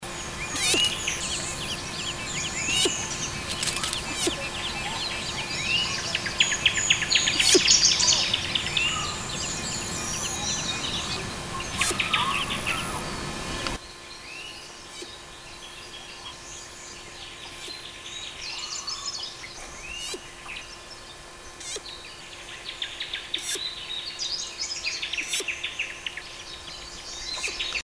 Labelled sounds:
Long-tailed Ground Roller (Uratelornis chimaera)
- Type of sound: call
- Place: Parc Mosa, Ifaty, Toliara, Madagascar
- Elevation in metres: 20
- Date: 2013-12-27 18:00
- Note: Soft contact calls to a chick it was bringing food to